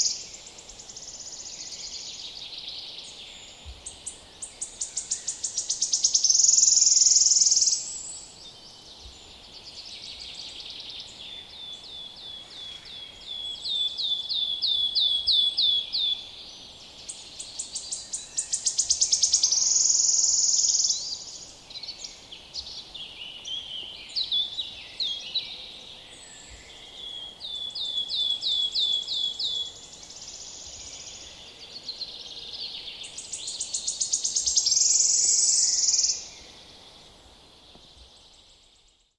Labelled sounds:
Wood Warbler (Phylloscopus sibilatrix)
- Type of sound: song